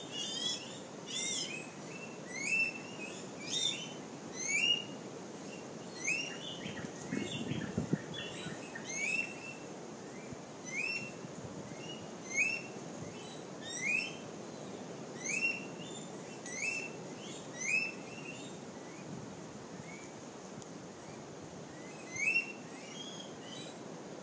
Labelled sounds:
Samoan Starling (Aplonis atrifusca)
- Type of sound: call